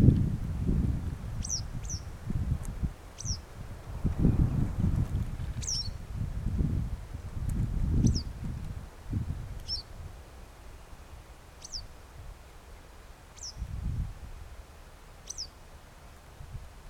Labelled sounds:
Eastern Yellow Wagtail (Motacilla tschutschensis)